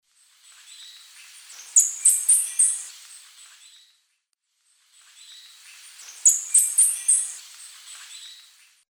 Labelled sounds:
Bronzy Inca (Coeligena coeligena)
- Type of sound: flight call, abbreviated flight calls
- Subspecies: obscura
- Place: Napo: 'Cabañas San Isidro', 1-2 km SW Cosanga, Ecuador
- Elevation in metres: 2000